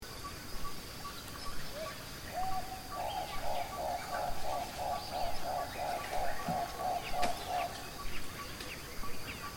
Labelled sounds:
Guinea Turaco (Tauraco persa)
- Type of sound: song
- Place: Mbam et Djerem National Park, main forest transect, ecotone savanna-forest, Cameroon
- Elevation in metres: 800
- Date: 2019-03-06 08:00
- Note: Same male as XC468028 but three minutes later